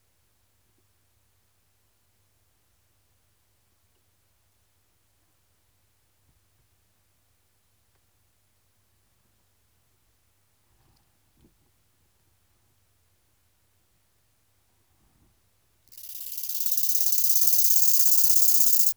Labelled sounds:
Chorthippus biguttulus
- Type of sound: calling song